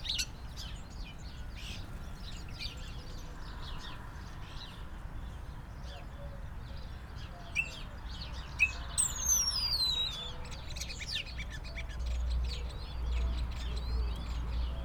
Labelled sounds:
Common Starling (Sturnus vulgaris)